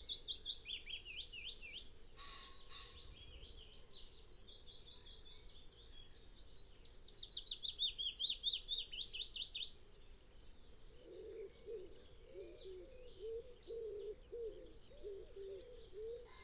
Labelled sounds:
Willow Warbler (Phylloscopus trochilus)
- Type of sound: song